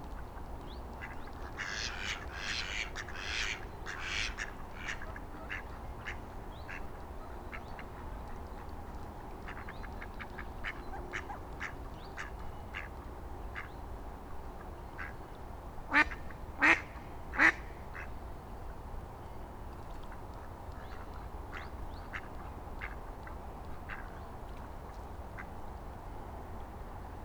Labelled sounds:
Mallard (Anas platyrhynchos)
- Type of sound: call